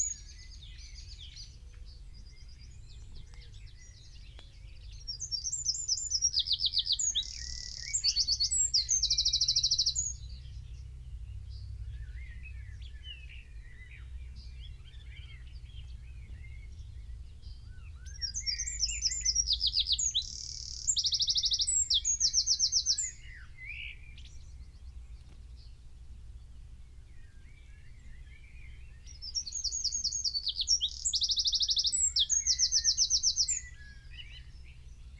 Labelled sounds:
Common Blackbird (Turdus merula)
- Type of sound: song, subsong
- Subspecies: merula
- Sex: male
- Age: adult
- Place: Ryedale District (near Helperthorpe), North Yorkshire, England, United Kingdom
- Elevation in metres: 80
- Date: 2023-05-07 06:28
- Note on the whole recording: Blackbird song soundscape ... unattended time edited extended recording ... background noise